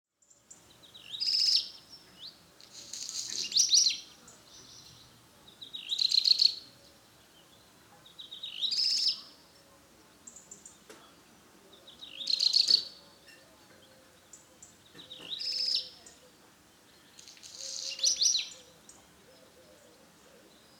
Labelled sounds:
Black Redstart (Phoenicurus ochruros)
- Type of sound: song
- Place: Cordes-sur-Ciel, Tarn, Occitanie, France
- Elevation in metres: 280
- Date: 2022-10-12 12:30